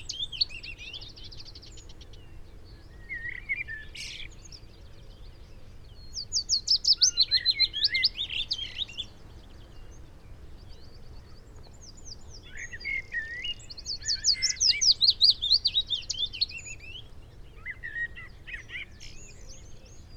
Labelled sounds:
Willow Warbler (Phylloscopus trochilus)
- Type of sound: song